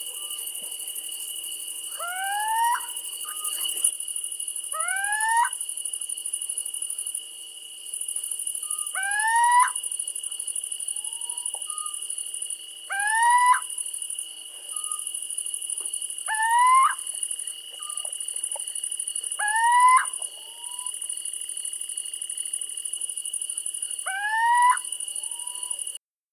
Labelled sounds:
Little Owl (Athene noctua)
- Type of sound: call